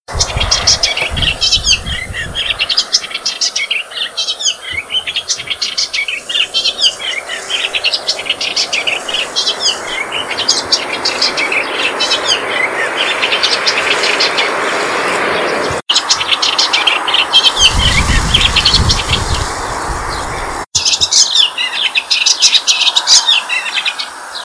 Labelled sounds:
Eastern Olivaceous Warbler (Iduna pallida)
- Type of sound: song
- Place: Yahyalı, Kayseri, Turkey
- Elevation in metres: 1300
- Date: 2017-06-22 15:00